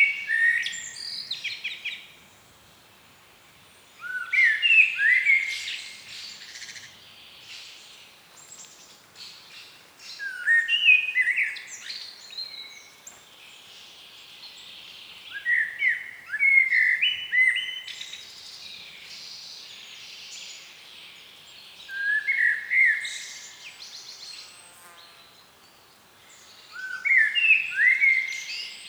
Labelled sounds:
Common Blackbird (Turdus merula)
- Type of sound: song